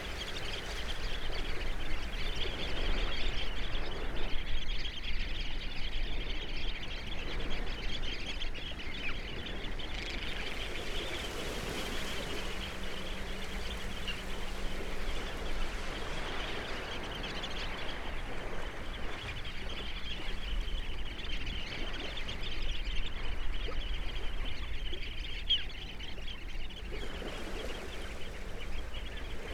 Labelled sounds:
Sanderling (Calidris alba)
- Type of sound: call